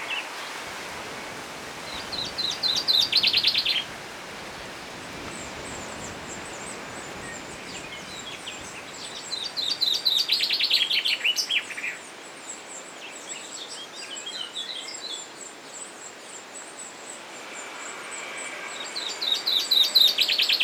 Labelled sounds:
Common Chaffinch (Fringilla coelebs)
- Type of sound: song